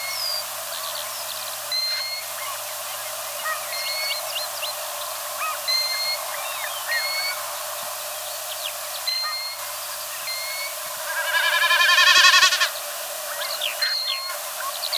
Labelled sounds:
Eurasian Skylark (Alauda arvensis)
- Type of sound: song